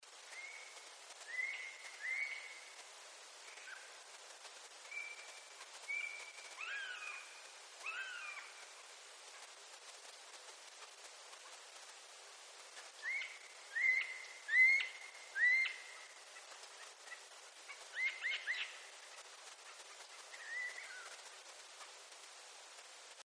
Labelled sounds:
Canada Jay (Perisoreus canadensis)
- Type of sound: call
- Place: Birch Creek, Alaska, United States
- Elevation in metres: 420
- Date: 2013-07-05 07:52